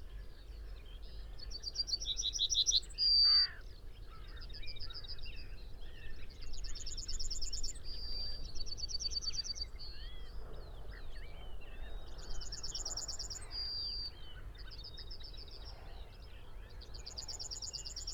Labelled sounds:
Yellowhammer (Emberiza citrinella)
- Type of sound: song